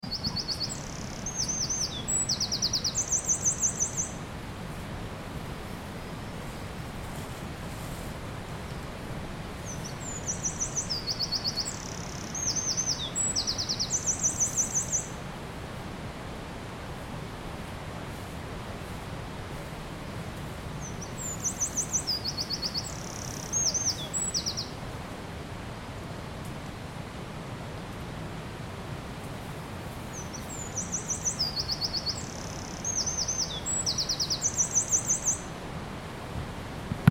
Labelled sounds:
Eurasian Wren (Troglodytes troglodytes)
- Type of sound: song
- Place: Evanton, Highland, Scotland, United Kingdom
- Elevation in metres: 80
- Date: 2014-04-12 12:00
- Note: Wren recorded singing beside footbridge at the roaring Blackrock Gorge (background noise) with Zoom H2n recorder. No modification to recording. A woodland setting with the wren singing from a branch overhanging the gorge